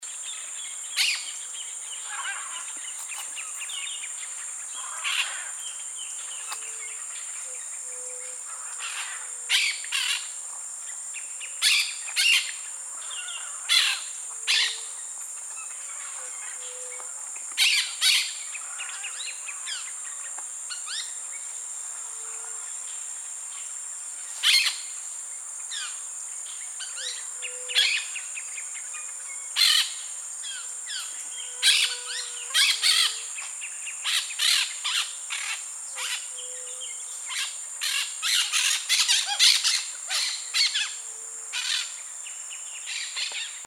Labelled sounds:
Peach-fronted Parakeet (Eupsittula aurea)
- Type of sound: call
- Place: La Verde, Estancia El Cutal, Beni Department, Bolivia
- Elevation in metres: 140
- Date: 2013-09-06 17:30
- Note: Natural calls from one of a pair perched about 12-15m up in trees beside Attalea palm island. They flew at the end of the recording